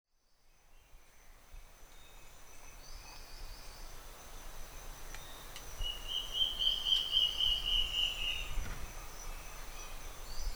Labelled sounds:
Black-faced Antbird (Myrmoborus myotherinus)
- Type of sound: song
- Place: PNN Los Churumbelos, Miraflor-Piamonte, Cauca, Colombia
- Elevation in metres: 550
- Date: 2016-08-04 06:30